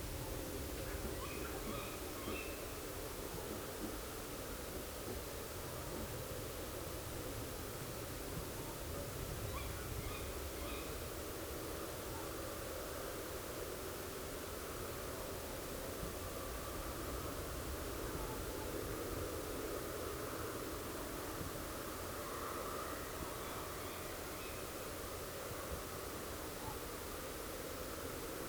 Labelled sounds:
Tawny Owl (Strix aluco)
- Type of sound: call
- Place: Gemeinde Baumgarten (near Baumgarten), Mattersburg District, Burgenland, Austria
- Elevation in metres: 280
- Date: 2022-10-14 20:00
- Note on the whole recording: ecotone btw forest to fields; high pass filter 400Hz 6dB